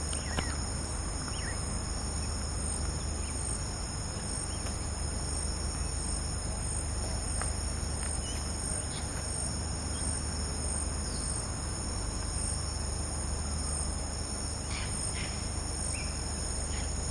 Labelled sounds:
Grey Parrot (Psittacus erithacus)
- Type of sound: call
- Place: Sempaka Remnant Forest Malabo, Equatorial Guinea
- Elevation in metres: 60
- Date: 2016-10-26 16:00
- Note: unknown Bioko Batis, Green throated sunbird and Black and white Mannakin in area